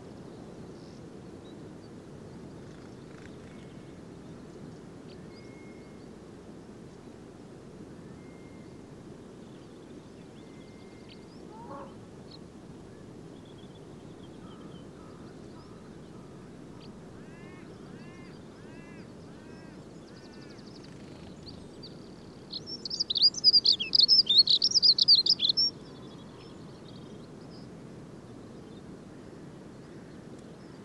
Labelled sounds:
Dunnock (Prunella modularis)
- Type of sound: song